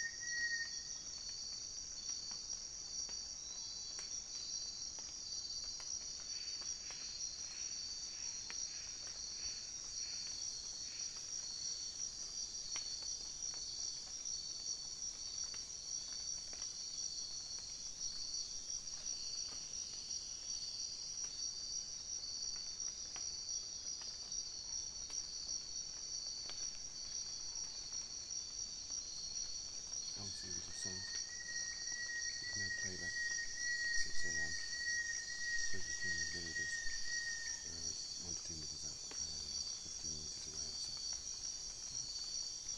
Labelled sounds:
Black-throated Antshrike (Frederickena viridis)
- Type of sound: song